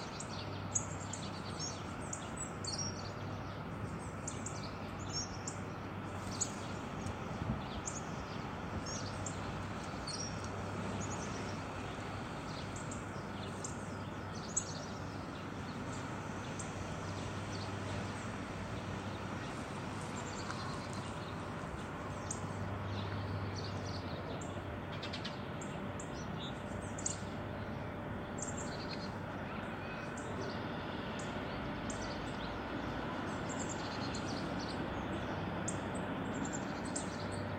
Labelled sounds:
Hawfinch (Coccothraustes coccothraustes)
- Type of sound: call